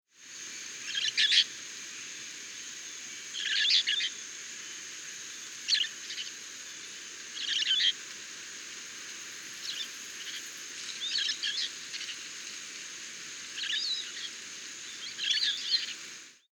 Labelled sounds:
Brown-hooded Parrot (Pyrilia haematotis)
- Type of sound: call
- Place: Las Heliconias Lodge, Alajuela, Costa Rica
- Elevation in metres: 800
- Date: 2010-03-24 16:35